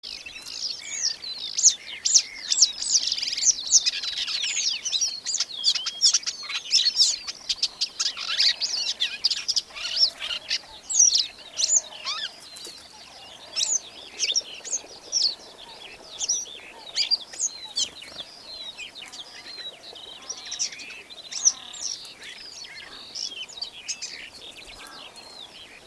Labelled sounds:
Western Yellow Wagtail (Motacilla flava)
- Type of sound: call, song
- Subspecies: beema
- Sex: male
- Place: Abzelilovskiy rayon, Respublika Bashkortostan, Russian Federation
- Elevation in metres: 400
- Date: 2016-05-06 09:00